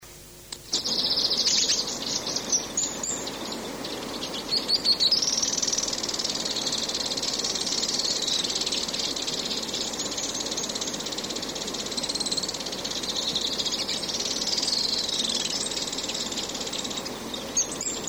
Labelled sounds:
Pale-legged Warbler (Myiothlypis signata)
- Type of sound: call
- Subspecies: flavovirens
- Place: La Paz: near Chuspipata, Bolivia
- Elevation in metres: 2800
- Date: 1984-01-17